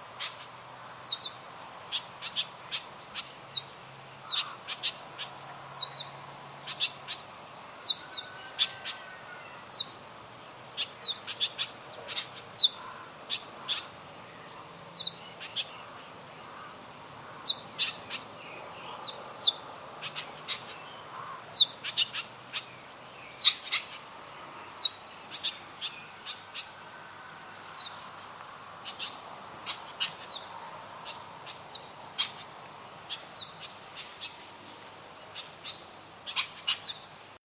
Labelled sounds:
Familiar Chat (Oenanthe familiaris)
- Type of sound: call